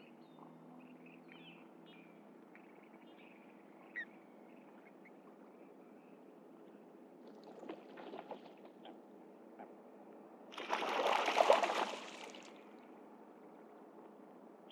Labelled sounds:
Western Grebe (Aechmophorus occidentalis)